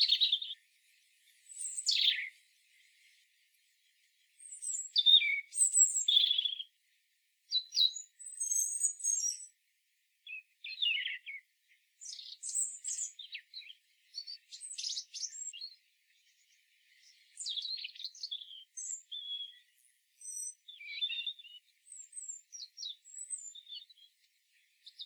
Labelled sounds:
European Robin (Erithacus rubecula)
- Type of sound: song